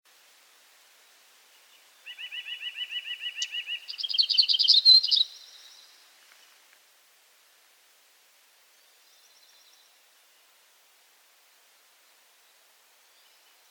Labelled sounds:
Black-throated Grey Warbler (Setophaga nigrescens)
- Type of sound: song
- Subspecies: halseii
- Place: La Corona Arriba, Sierra San Pedro Martir, Baja California, Mexico
- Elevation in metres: 2300
- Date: 2001-06-15 05:55